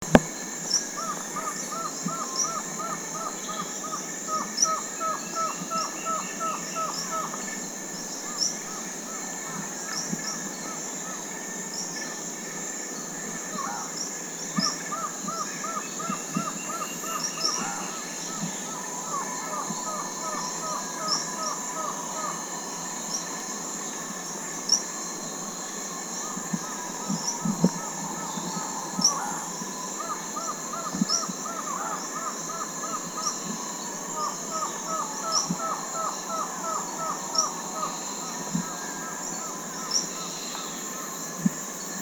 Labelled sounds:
White-shouldered Antshrike (Thamnophilus aethiops)
- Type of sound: song
- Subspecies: punctuliger
- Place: Cujubim, Rondônia, Brazil
- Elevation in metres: 110
- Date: 2014-11-07 07:00
- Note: FCF1232 - Fonoteca Casa da Floresta